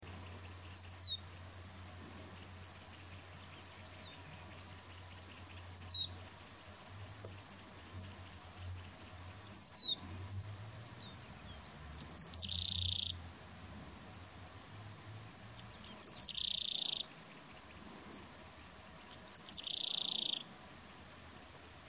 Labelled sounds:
Streaked Scrub Warbler (Scotocerca inquieta)
- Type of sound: alarm call, song
- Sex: male
- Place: Lar, Fars Province, Iran
- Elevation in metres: 800
- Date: 2019-04-01 09:30